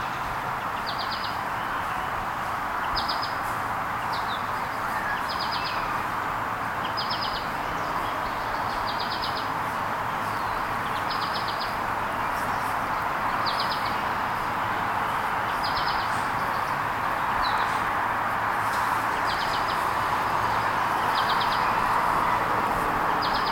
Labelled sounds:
American Goldfinch (Spinus tristis)